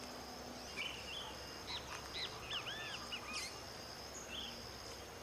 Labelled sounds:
Short-crested Flycatcher (Myiarchus ferox)
- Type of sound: call
- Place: Núcleo da VALE - Carajás, Parauapebas-PA, Pará, Brazil
- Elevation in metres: 650
- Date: 2023-09-06 16:10